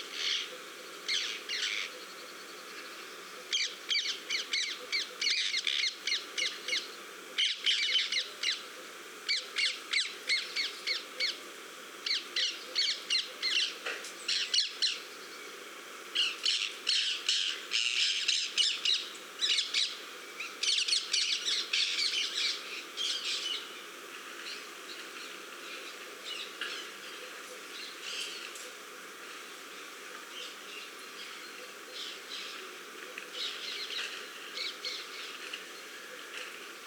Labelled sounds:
Rose-ringed Parakeet (Psittacula krameri)
- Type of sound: flight call